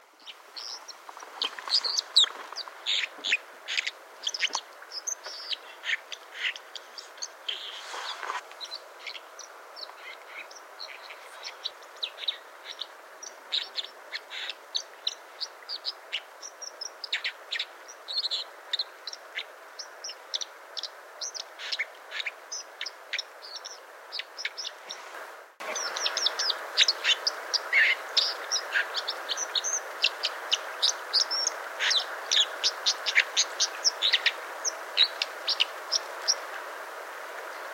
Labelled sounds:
White-throated Dipper (Cinclus cinclus)
- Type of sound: song
- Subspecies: cinclus
- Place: Straumsbukta, Norway
- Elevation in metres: 3
- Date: 2019-03-16 07:30
- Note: Zoom F4 Telinga MK2 bird sitting on ice and snow singing